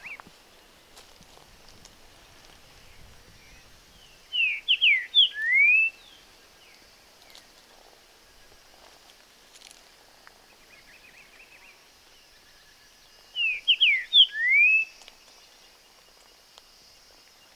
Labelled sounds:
Green-winged Saltator (Saltator similis)
- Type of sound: song